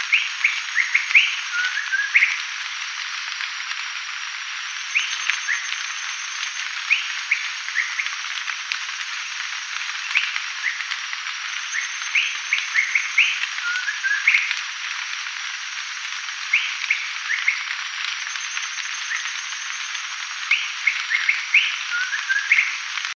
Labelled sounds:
Philippine Fairy-bluebird (Irena cyanogastra)
- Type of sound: song